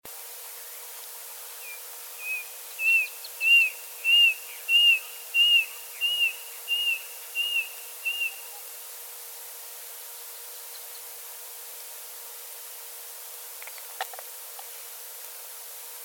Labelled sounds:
Brushland Tinamou (Nothoprocta cinerascens)
- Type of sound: song
- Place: Estancia Perforacion, Santa Cruz dept., Bolivia
- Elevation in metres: 480
- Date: 2001-09-26 18:00
- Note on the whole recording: Natural song from probably two unseen individuals in moderately open chaco vegetation with short grass amid clumps of shrubs